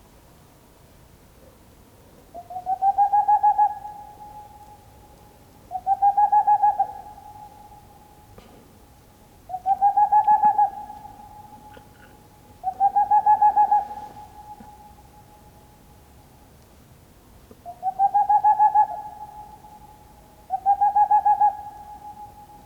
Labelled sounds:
Boreal Owl (Aegolius funereus)
- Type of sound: song
- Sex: male
- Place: Chojnice (near Babilon), Chojnice County, Pomeranian Voivodeship, Poland
- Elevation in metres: 140
- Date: 2022-03-16 02:30
- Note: Nagranie nie modyfikowane, ptak śpiewający w koronie drzewa wysokość ok. 10m.Las sosnowy .Wiatr 4m/s, niebo bezchmurne, temperatura -2 C. Odległość od ptaka ok. 20 m.Rejestrator zoom F6, Rode NT 1A stereo pair(ORTF)